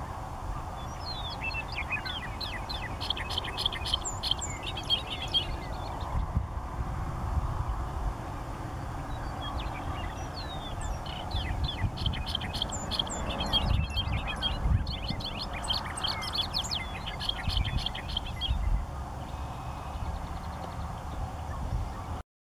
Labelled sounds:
Bobolink (Dolichonyx oryzivorus)
- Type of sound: song